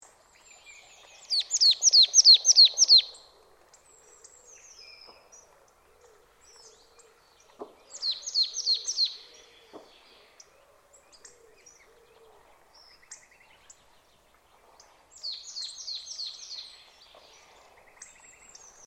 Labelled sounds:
Marsh Tit (Poecile palustris)
- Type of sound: song
- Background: Hawfinch (Coccothraustes coccothraustes)
- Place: Mörkö, Södermanland, Sweden
- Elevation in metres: 0
- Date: 2016-03-28 07:00
- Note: SNR 55dB(ISO/ITU)